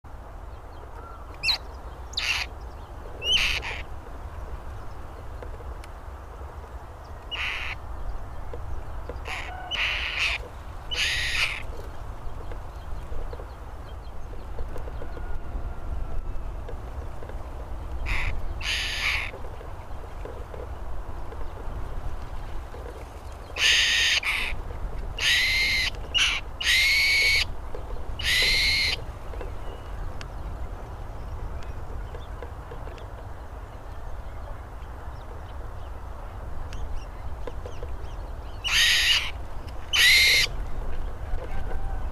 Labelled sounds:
Black-winged Kite (Elanus caeruleus)
- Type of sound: call, flight call
- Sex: female, male
- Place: espartinas, sevilla, andalucía, Spain
- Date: 2017-03-14